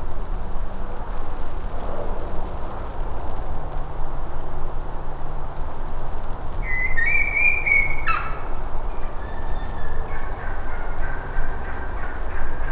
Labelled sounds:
Wild Turkey (Meleagris gallopavo)
- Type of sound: call